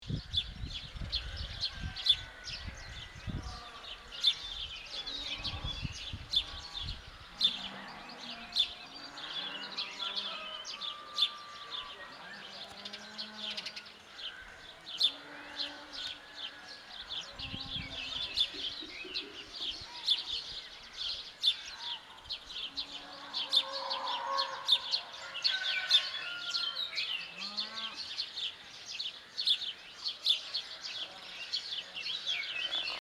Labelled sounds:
House Sparrow (Passer domesticus)
- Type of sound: song
- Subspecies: domesticus
- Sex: male
- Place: Toky, Pidvolochys'kyi district, Ternopil's'ka oblast, Ukraine
- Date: 2017-05-13 08:28